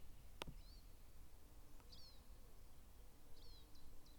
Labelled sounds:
Eurasian Siskin (Spinus spinus)
- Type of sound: call
- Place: Great Britain (near West Ayton), North Yorkshire, England, United Kingdom
- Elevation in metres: 70
- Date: 2021-04-28 07:30